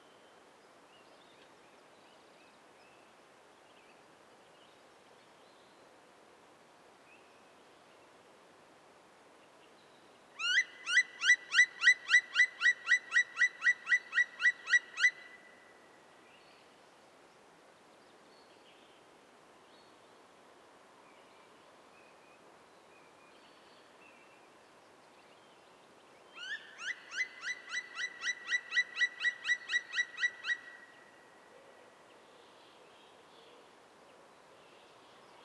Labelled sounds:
Black Woodpecker (Dryocopus martius)
- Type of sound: song